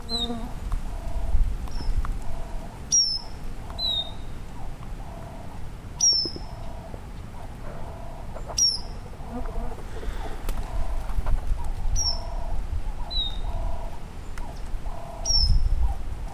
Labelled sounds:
Ruaha Chat (Myrmecocichla collaris)
- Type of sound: call
- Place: Manyoni, Singida, Tanzania
- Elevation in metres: 1400
- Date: 2014-07-29 16:50